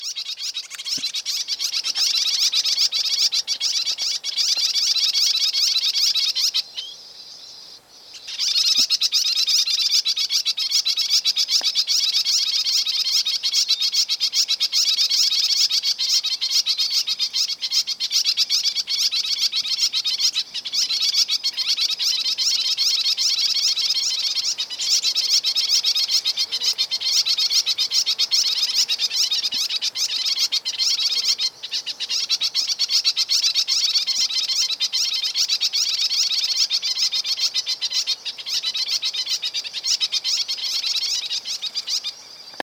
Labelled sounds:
Roberts's Warbler (Oreophilais robertsi)
- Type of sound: call
- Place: Nyanga, Manicaland, Zimbabwe
- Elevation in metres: 2300
- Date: 2015-05-19 11:00
- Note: Typical calls produced by a small group of birds